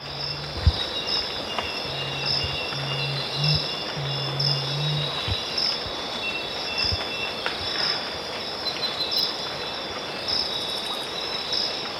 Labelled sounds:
Bare-faced Curassow (Crax fasciolata)
- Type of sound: song
- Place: Rio Cristalino Jungle Lodge, Mato Grosso, Brazil
- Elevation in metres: 200
- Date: 2005-07-23 05:00
- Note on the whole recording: ID certainty 100%. (Archiv. tape 373 side A track 42 seq. A)